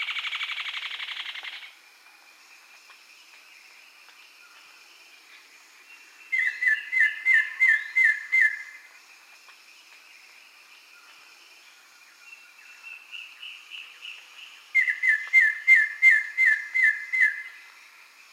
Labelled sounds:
Goeldi's Antbird (Percnostola goeldii)